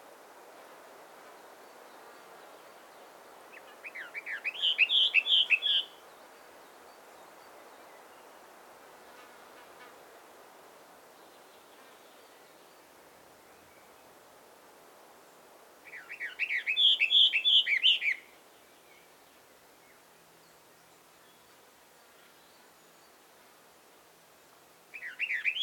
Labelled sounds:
Western Orphean Warbler (Curruca hortensis)
- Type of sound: song